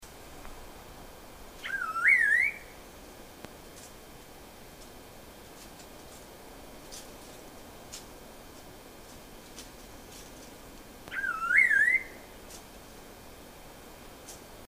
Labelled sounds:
Assam Laughingthrush (Trochalopteron chrysopterum)
- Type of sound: song
- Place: Mount Victoria, Myanmar
- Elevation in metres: 2800
- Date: 2011-01-15 09:00